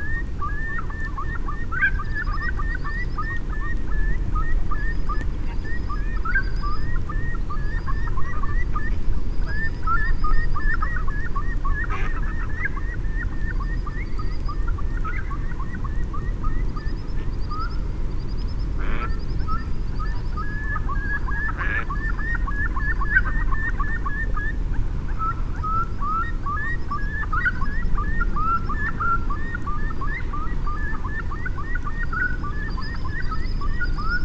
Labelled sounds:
Eurasian Curlew (Numenius arquata)